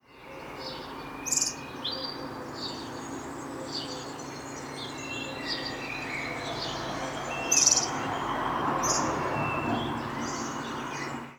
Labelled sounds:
European Serin (Serinus serinus)
- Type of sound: flight call
- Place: Santa Maria, Mato Santo Espírito(near Tavira), Tavira, Faro, Portugal
- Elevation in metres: 30
- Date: 2020-02-24 07:56